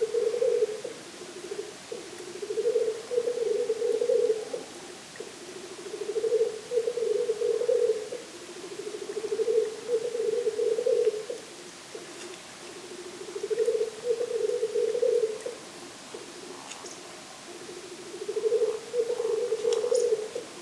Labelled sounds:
Black Grouse (Lyrurus tetrix)
- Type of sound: song